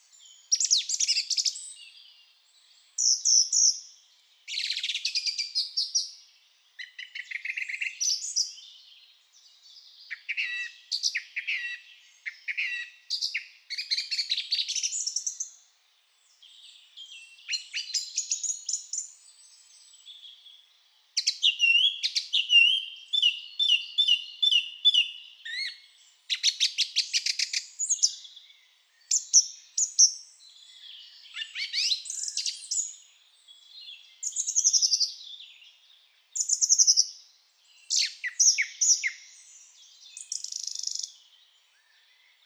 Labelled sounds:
Song Thrush (Turdus philomelos)
- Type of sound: song
- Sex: male
- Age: adult
- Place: Arrondissement de Bernay (near Honguemare-Guenouville), Eure, Normandie, France
- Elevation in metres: 120
- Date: 2022-04-14 21:12
- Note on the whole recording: Mare B140, Hongueville-Guenouville